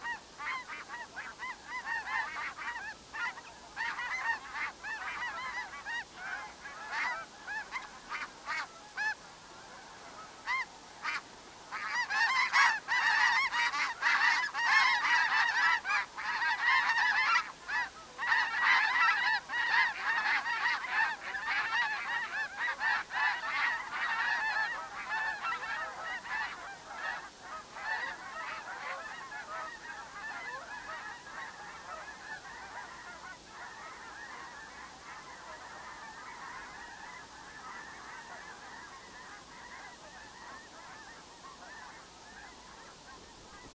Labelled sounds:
Snow Goose (Anser caerulescens)
- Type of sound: call